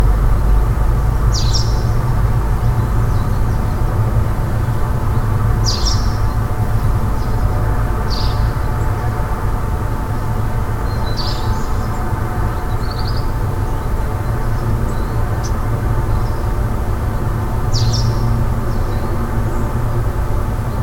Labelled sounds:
White Wagtail (Motacilla alba)
- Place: Trstená, Tvrdošín, Žilinský kraj, Slovakia
- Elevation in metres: 600
- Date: 2021-09-16 07:00